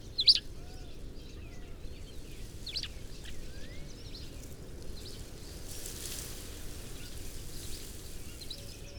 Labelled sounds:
Eurasian Tree Sparrow (Passer montanus)
- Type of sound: call
- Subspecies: montanus
- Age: adult
- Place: Ryedale District, (near Helperthorpe), North Yorkshire, England, United Kingdom
- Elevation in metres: 80
- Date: 2020-03-10 05:33
- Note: Tree sparrow call ... parabolic dpa 4060s to MixPre3 ... not filtered ... background noise